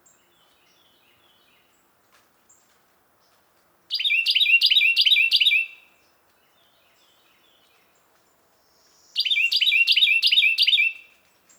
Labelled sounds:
Carolina Wren (Thryothorus ludovicianus)
- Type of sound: song